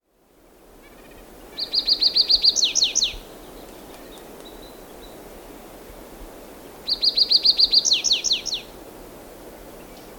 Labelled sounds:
Dark-eyed Junco (Junco hyemalis)
- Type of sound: song
- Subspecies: dorsalis
- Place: Reynolds Creek, Sierra Ancha, Gila County, Arizona, United States
- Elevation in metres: 1600
- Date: 2022-07-17 10:01